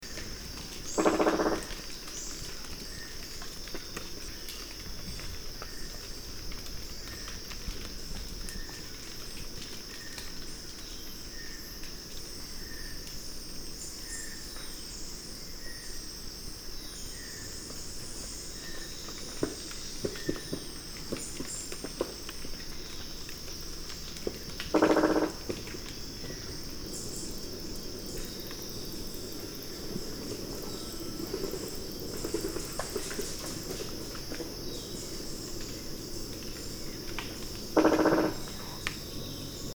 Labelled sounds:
Crimson-bellied Woodpecker (Campephilus haematogaster)
- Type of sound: drumming
- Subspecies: haematogaster
- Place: Wildsumaco, 5km NW Guagua Sumaco, Napo, Ecuador
- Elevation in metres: 1300
- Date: 2011-01-26 17:30
- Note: drum from a male bird agitated by playback, perhaps explaining the larger number of taps than normal. Off focus